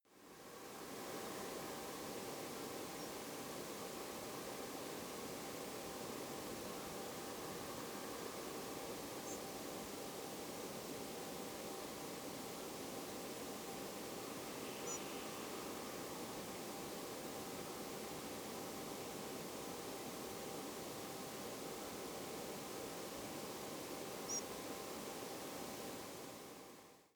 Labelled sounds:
Spotted Flycatcher (Muscicapa striata)
- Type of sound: nocturnal flight call, nocturnal flight call
- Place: Tarnos, Landes, Nouvelle-Aquitaine, France
- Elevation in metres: 40
- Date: 2020-05-02 01:37